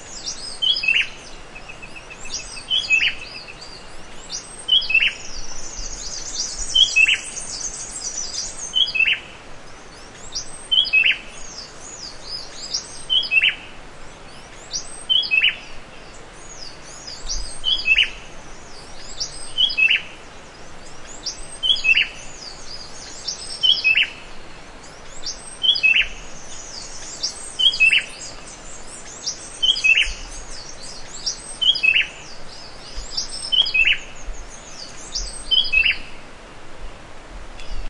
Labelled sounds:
Grey-breasted Wood Wren (Henicorhina leucophrys)
- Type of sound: song